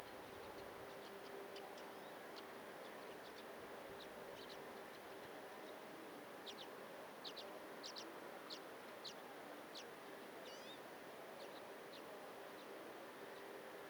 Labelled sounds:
Common Redpoll (Acanthis flammea)
- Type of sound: flight call
- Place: Marki, Wołomin County, Masovian Voivodeship, Poland
- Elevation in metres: 80
- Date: 2020-10-30 07:30